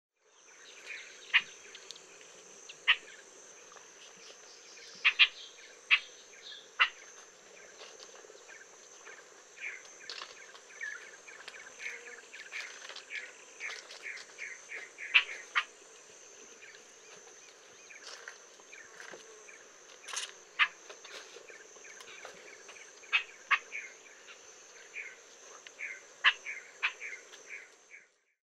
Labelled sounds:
Lesser Swamp Warbler (Acrocephalus gracilirostris)
- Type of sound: call
- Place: Lake Mweru around Chabilikila, Luapula province, Zambia
- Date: 2016-09-18 09:00